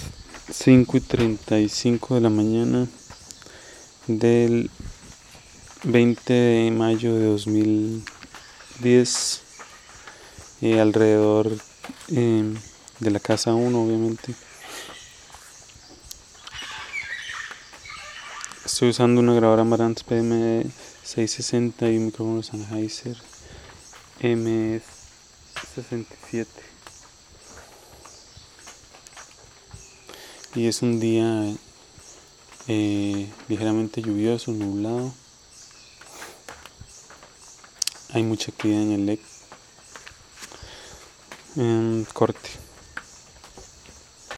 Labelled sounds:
Long-billed Hermit (Phaethornis longirostris)